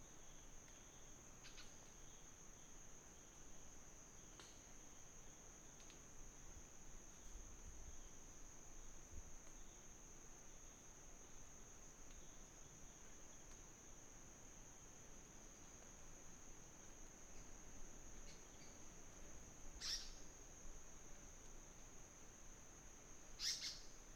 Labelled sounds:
Sao Tome Paradise Flycatcher (Terpsiphone atrochalybeia)
- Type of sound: song